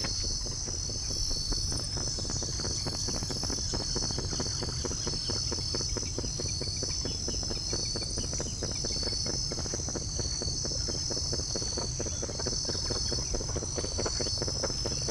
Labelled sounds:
Spotted Rail (Pardirallus maculatus)
- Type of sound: call